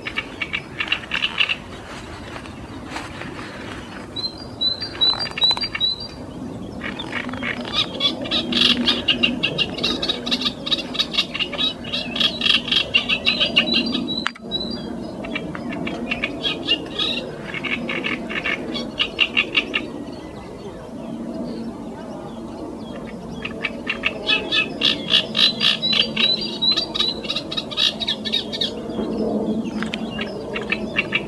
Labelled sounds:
Great Reed Warbler (Acrocephalus arundinaceus)
- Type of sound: song